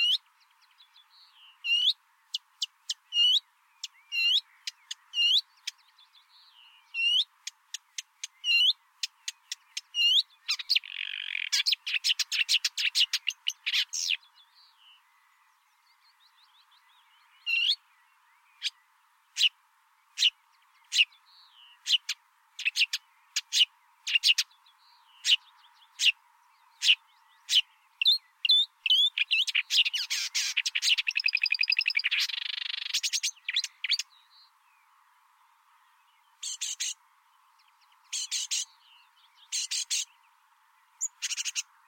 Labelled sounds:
Marsh Warbler (Acrocephalus palustris)
- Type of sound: song